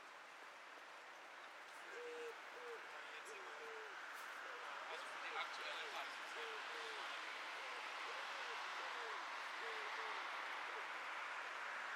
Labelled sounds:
Common Wood Pigeon (Columba palumbus)
- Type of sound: song
- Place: Hamburg, Hamburg, Germany
- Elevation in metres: 20
- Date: 2016-09-15 09:30